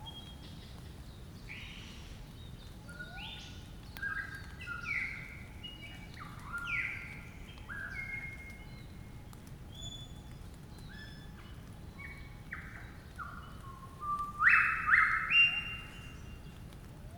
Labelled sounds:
Albert's Lyrebird (Menura alberti)
- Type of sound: imitation, song
- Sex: male
- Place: Uralba, New South Wales 28deg 56.280"S 153deg27.935"E, Australia
- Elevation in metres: 120
- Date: 2015-06-15 07:30
- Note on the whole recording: No filtering but some editing of microphone noise and artefacts. Eucalyptus pilularis dominant wet sclerophyll forest adjoining subtropical rainforest in gullies, bird 50-100m in rainforest gully. Still, foggy morning with much dewfall, dripping. Begins with mimicry then repeats local territorial song for this population: small (less than 10 birds) and an isolated population at the southernmost extremity of the species range in the Blackwall Range and Uralba Nature Reserve